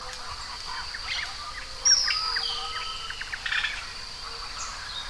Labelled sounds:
Plain Inezia (Inezia inornata)
- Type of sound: song
- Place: Pantanal, Porto Jofre area, Mato Grosso, Brazil
- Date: 2005-07-29 08:15
- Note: ID certainty 100%. (Archiv. tape 377 side A track 34 seq. C)